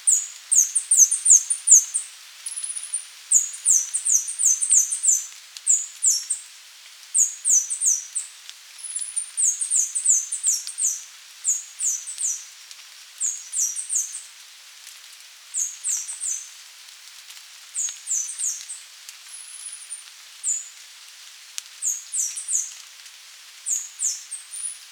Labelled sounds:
Olive Finch (Arremon castaneiceps)
- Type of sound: song